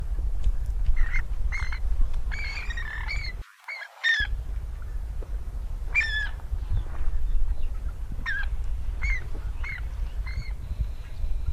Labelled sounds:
Andean Gull (Chroicocephalus serranus)
- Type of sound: alarm call
- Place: Between Abra Barro Negro and the descend to Balsas, Amazonas, Peru
- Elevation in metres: 3400
- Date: 2006-10-02 09:00
- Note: Two birds mobbing a Mountain caracara